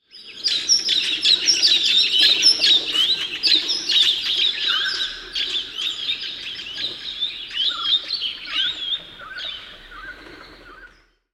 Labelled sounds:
Red-rumped Parrot (Psephotus haematonotus)
- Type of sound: call, flight call
- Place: Warrumbungle National Park, New South Wales, Australia
- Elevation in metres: 460
- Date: 2015-03-31 17:00